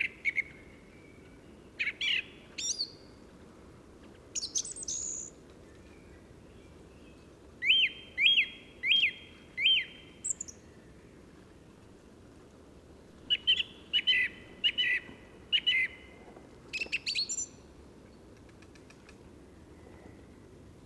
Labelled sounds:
Song Thrush (Turdus philomelos)
- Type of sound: song